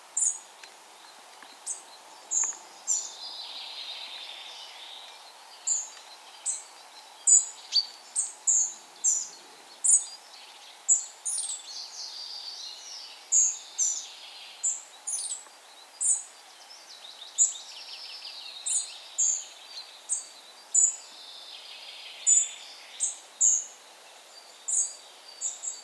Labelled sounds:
Spotted Flycatcher (Muscicapa striata)
- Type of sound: song
- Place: De Zoom - Kalmthoutse Heide (near Essen), Antwerpen, Vlaanderen, Belgium
- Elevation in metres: 20
- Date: 2019-05-10 00:00